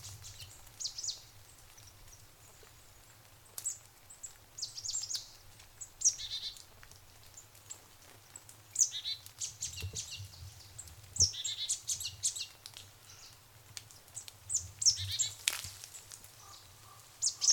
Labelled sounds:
Marsh Tit (Poecile palustris)
- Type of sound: call